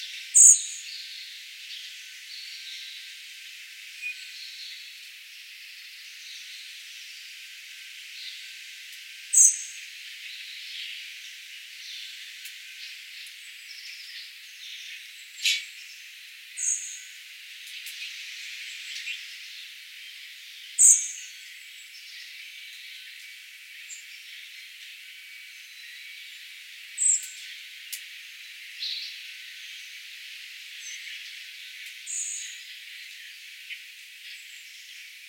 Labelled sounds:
Common Blackbird (Turdus merula)
- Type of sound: call
- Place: Augsburg, Vogelmauer 13, Germany
- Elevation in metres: 480
- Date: 2016-01-09 09:30
- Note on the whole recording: "contact call" -- in city-habitat -- from my balcony ..to neighbors gardens -- sound was trapped